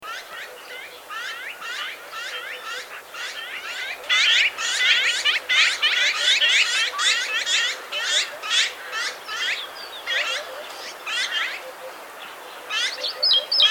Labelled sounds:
Azure-winged Magpie (Cyanopica cyanus)
- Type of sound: call
- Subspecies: cyanus
- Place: nr Mongolica Hotel, Songino Khairkhan, Ulaanbaatar, Mongolia
- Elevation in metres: 1200
- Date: 2017-05-24 06:25